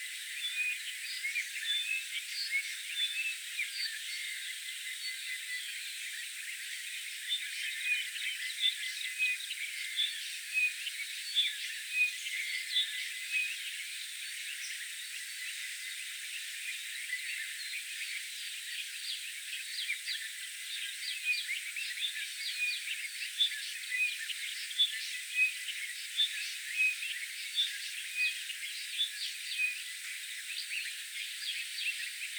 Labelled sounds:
Black-lored Cisticola (Cisticola nigriloris)
- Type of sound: song
- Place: Udekwa Ranger post, Udzungwa mts, Tanzania
- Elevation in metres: 1449
- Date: 2018-10-31 06:10